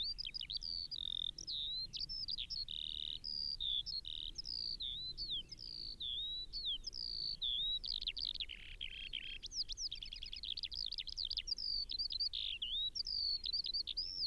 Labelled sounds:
Eurasian Skylark (Alauda arvensis)
- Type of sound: song